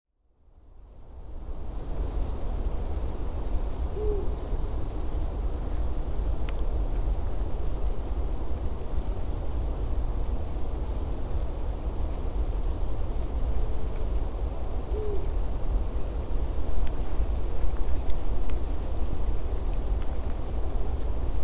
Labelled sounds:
Eurasian Eagle-Owl (Bubo bubo)
- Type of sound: call
- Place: Prague, Hlavní město Praha, Prague, Czech Republic
- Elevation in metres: 320
- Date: 2016-12-06 18:15